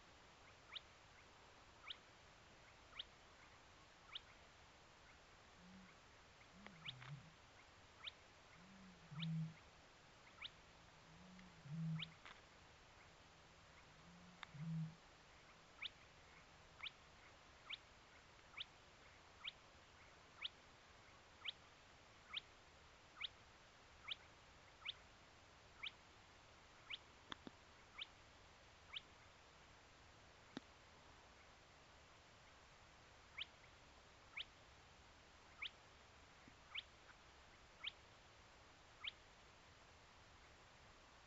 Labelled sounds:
Spotted Crake (Porzana porzana)
- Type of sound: song